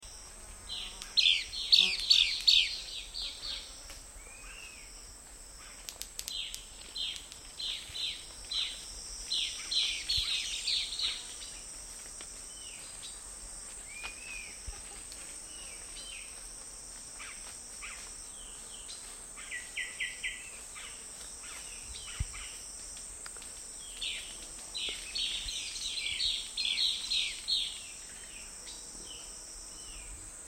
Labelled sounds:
Three-striped Flycatcher (Conopias trivirgatus)
- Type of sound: call
- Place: San Lorenzo (pipeline track), Loreto, Peru
- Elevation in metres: 150
- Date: 2013-06-10 11:00